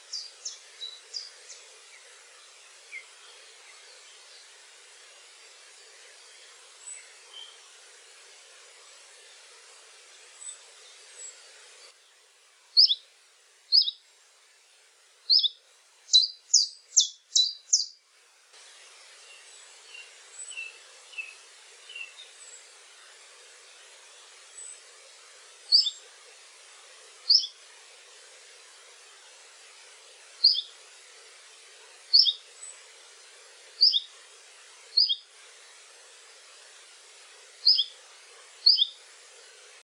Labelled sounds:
Song Thrush (Turdus philomelos)
- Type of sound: song